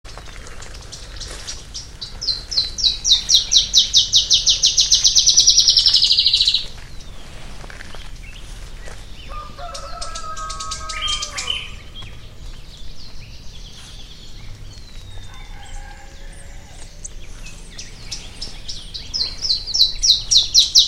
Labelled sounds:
Black-crested Warbler (Myiothlypis nigrocristata)
- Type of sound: song
- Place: Parque Natural Chicaque, Cundinamarca, Colombia
- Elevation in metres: 2300
- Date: 2017-02-19 07:30
- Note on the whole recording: At the edge of a small forest fragment along the entrance road (same bird as in the background of XC357289)